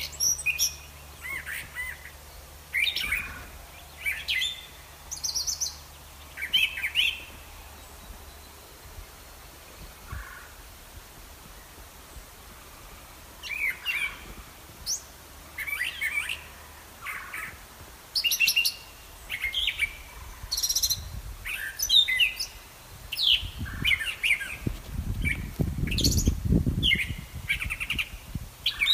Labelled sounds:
Brown Thrasher (Toxostoma rufum)
- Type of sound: song